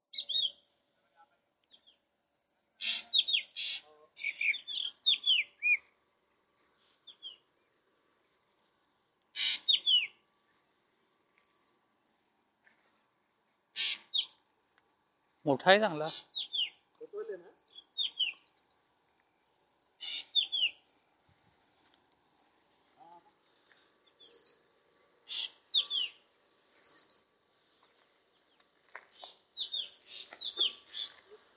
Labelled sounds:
Black Drongo (Dicrurus macrocercus)
- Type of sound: alarm call, call
- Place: Fulgaon, Jalgaon, Maharashtra, India
- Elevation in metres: 200
- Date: 2017-03-07